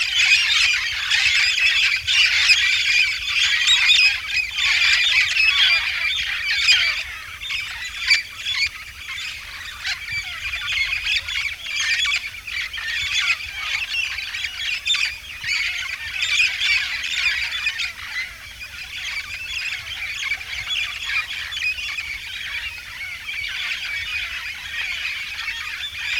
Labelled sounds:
Red-lored Amazon (Amazona autumnalis)
- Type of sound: call